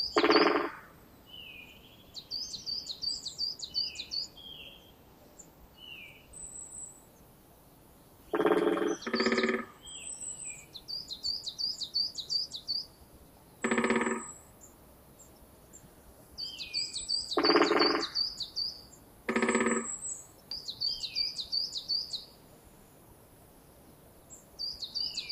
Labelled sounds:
Great Spotted Woodpecker (Dendrocopos major)
- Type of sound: drumming